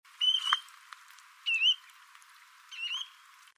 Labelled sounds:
Grey-tailed Tattler (Tringa brevipes)
- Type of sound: alarm call
- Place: Tambon Khuekkhak, Amphoe Takua Pa, Chang Wat Phang-nga, Thailand
- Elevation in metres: 10
- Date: 2018-02-20 17:30